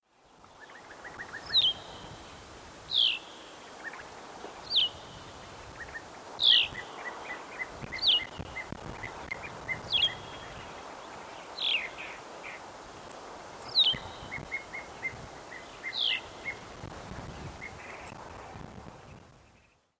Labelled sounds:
Long-billed Pipit (Anthus similis)
- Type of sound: song
- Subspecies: decaptus
- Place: Geno protected area, Iran
- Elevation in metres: 950
- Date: 2019-04-29 09:30